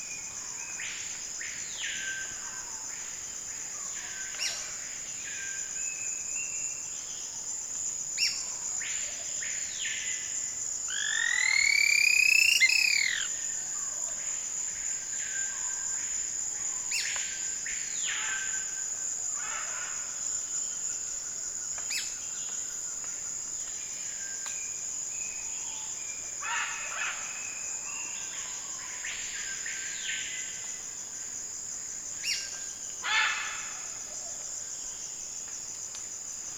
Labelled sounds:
White-crested Spadebill (Platyrinchus platyrhynchos)